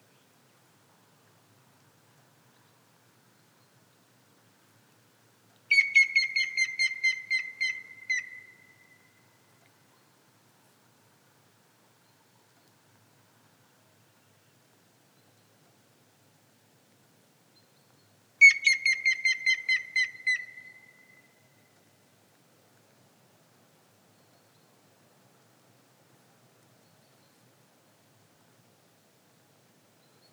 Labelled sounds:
Grey-headed Woodpecker (Picus canus)
- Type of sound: song